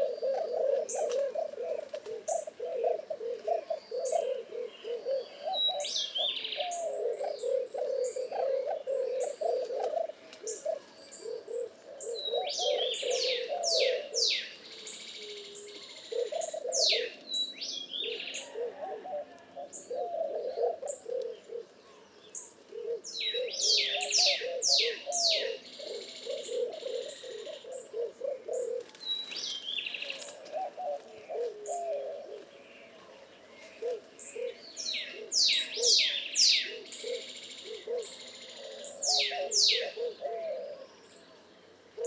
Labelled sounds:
Russet-crowned Motmot (Momotus mexicanus)